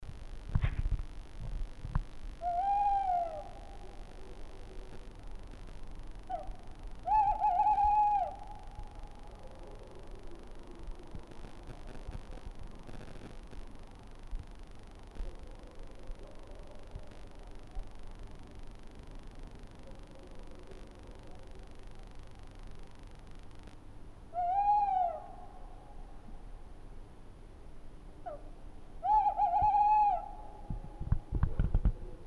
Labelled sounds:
Tawny Owl (Strix aluco)
- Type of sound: song
- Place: Gmina Dywity (near Brąswałd), olsztyński, warmińsko-mazurskie, Poland
- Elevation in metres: 110
- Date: 2019-03-02 21:30